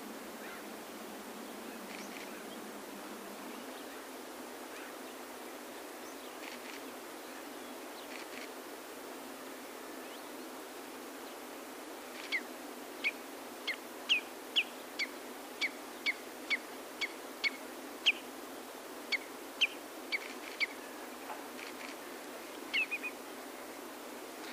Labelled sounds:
Common Redshank (Tringa totanus)